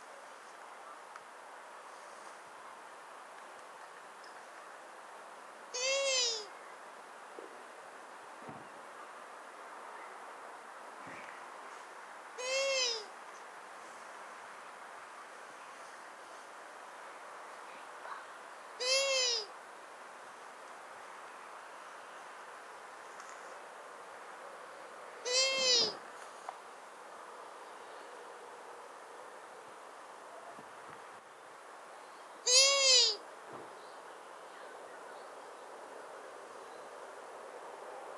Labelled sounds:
Long-eared Owl (Asio otus)
- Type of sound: call